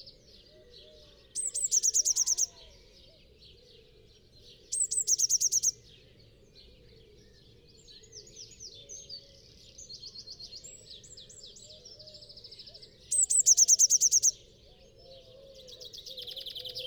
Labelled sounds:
Eurasian Blue Tit (Cyanistes caeruleus)
- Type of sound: song